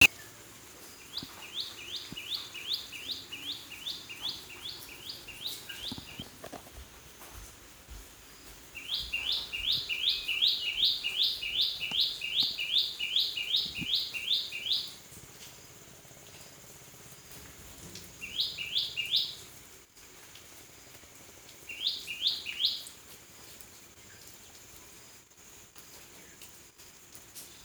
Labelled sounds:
Common Tailorbird (Orthotomus sutorius)
- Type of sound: song
- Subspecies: guzuratus
- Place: Rajkot, Rajkot, Gujarat, India
- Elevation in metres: 140
- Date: 2018-11-05 11:00